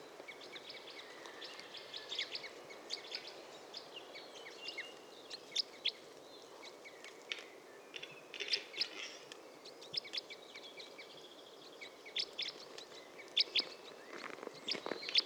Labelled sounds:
Red Crossbill (Loxia curvirostra)
- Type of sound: flight call
- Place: Bellefontaine, Jura, Bourgogne-Franche-Comté, France
- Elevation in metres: 1100
- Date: 2021-04-23 07:00